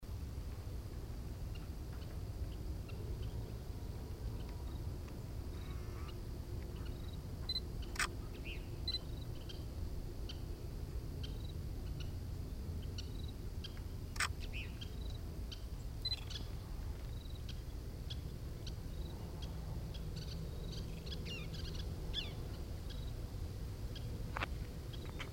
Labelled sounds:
Western Kingbird (Tyrannus verticalis)
- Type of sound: call
- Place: Cerro de Hula, Honduras
- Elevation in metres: 1500
- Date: 2015-12-16 14:00